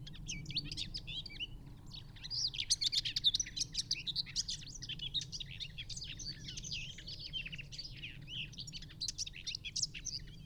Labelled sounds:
Common Whitethroat (Curruca communis)
- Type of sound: song